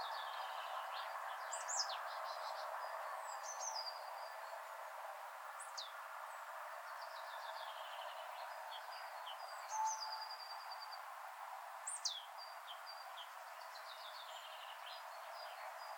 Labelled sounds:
Eurasian Blue Tit (Cyanistes caeruleus)